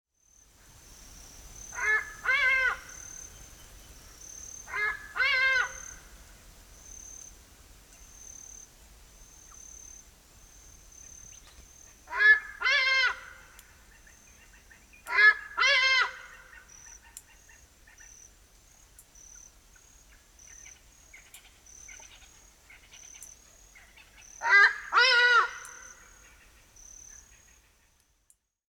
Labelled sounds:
Hadada Ibis (Bostrychia hagedash)
- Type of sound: flight call
- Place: Makhado Local Municipality (near Louis Trichardt), Vhembe District Municipality, Limpopo, South Africa
- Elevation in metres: 1100
- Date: 2023-09-02 18:00